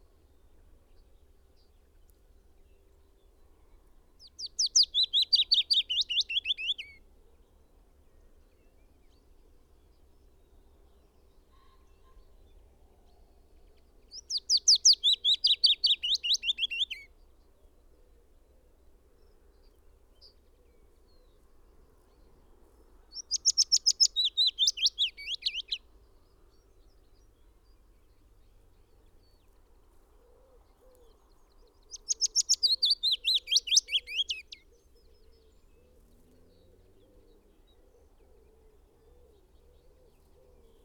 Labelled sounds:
Willow Warbler (Phylloscopus trochilus)
- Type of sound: song